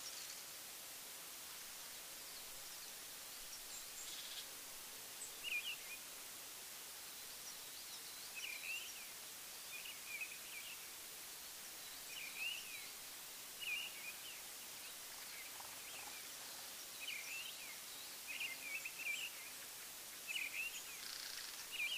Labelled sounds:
Mistle Thrush (Turdus viscivorus)